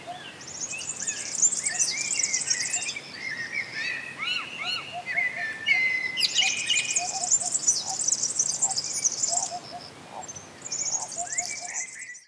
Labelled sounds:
European Serin (Serinus serinus)
- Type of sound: song